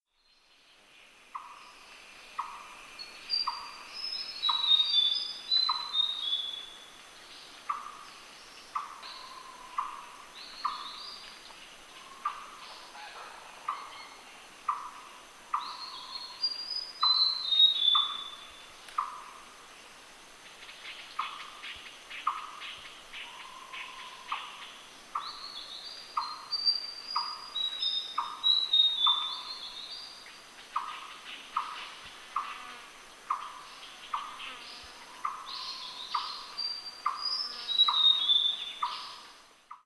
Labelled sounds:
White-throated Fantail (Rhipidura albicollis)
- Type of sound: song
- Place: Bird Trail, Phu Suan Sai National Park, Thailand
- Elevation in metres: 1000
- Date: 2014-07-05 15:00